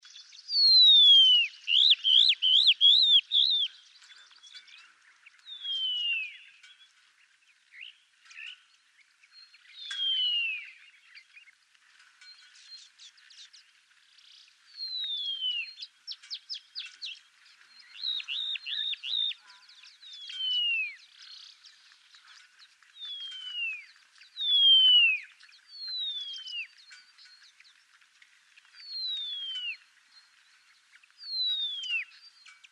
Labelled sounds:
Eastern Long-billed Lark (Certhilauda semitorquata)
- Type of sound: song
- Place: Wakkerstroom area, Kwazulu-Natal, South Africa
- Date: 2014-11-06 06:00